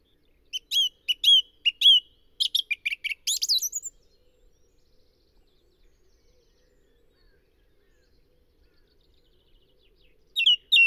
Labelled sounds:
Song Thrush (Turdus philomelos)
- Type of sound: song
- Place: Ryedale District (near Helperthorpe), North Yorkshire, England, United Kingdom
- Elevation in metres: 80
- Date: 2017-06-09 05:05